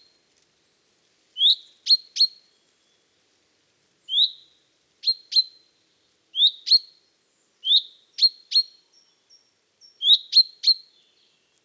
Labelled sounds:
Common Chaffinch (Fringilla coelebs)